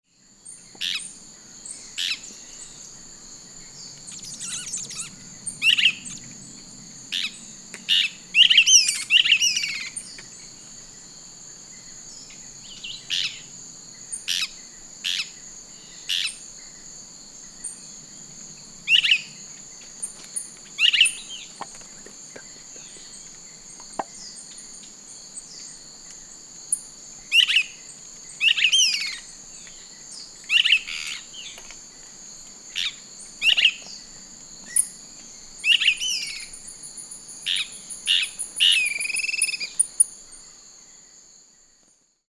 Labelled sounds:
Dusky-capped Flycatcher (Myiarchus tuberculifer)
- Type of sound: canto
- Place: PARNA Pau Brasil, Porto Seguro-BA, Bahia, Brazil
- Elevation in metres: 100
- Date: 2017-07-01 10:50
- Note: habitat:Mata Atlântica - baixada; recorder:Sony PCM-M10; microphone:Sennheiser ME-066; volume setting:6.; weather:Ensolarado